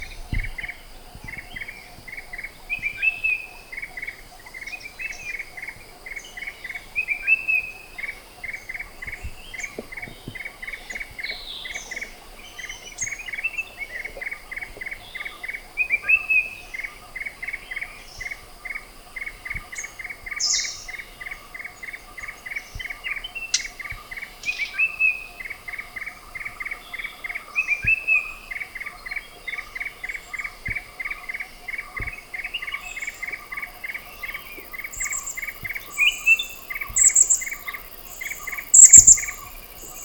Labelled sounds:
Flame-throated Bulbul (Rubigula gularis)
- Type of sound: song
- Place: Wayanad (near Tholpetty), Wayanad, Kerala, India
- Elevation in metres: 850
- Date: 2022-11-15 16:21
- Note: From the undergrowth